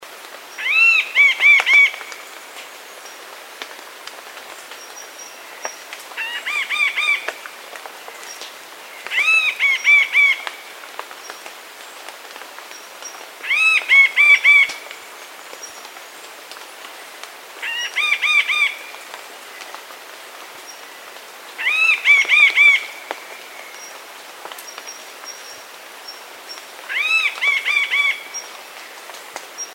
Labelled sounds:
Northern Mountain Cacique (Cacicus leucoramphus)
- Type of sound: song
- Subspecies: leucoramphus
- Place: Guacamayos Ridge, Napo, Ecuador
- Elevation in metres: 2150
- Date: 2001-08-27 08:00